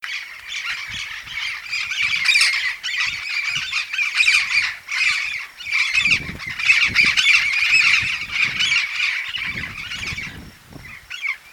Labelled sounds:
Yellow-faced Parrot (Alipiopsitta xanthops)
- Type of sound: flight call, song
- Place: São Roque de Minas, Minas Gerais, Brazil
- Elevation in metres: 850
- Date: 2013-05-07 17:04